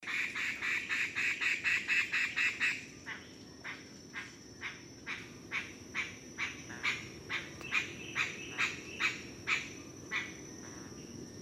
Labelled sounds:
Black-and-red Broadbill (Cymbirhynchus macrorhynchos)
- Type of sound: call
- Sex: female, male
- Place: Ban Bang Pat Mangroves, Sri Phang Nga Province, Thailand
- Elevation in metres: 10
- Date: 2015-02-09 08:30
- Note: agitated calls from pair